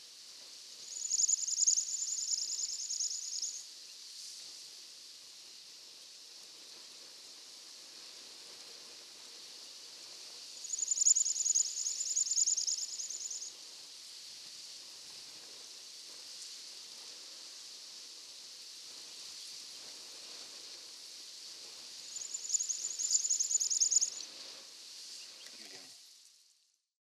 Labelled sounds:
Jerdon's Bush Lark (Mirafra affinis)